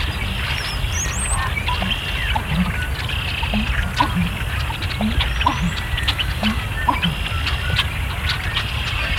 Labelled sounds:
American Bittern (Botaurus lentiginosus)
- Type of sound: song
- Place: Cheyenne Bottoms, KA, United States
- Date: 1998-04-08 07:00
- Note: ID certainty 100%. (Archiv. tape 72 side A track 3 seq. C)